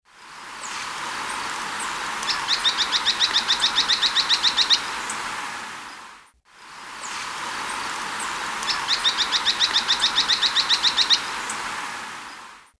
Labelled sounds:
Azara's Spinetail (Synallaxis azarae)
- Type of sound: call
- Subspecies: ochracea
- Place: Loja: Bosque de Hanne, 2 km WSW Utuana, Ecuador
- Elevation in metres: 2500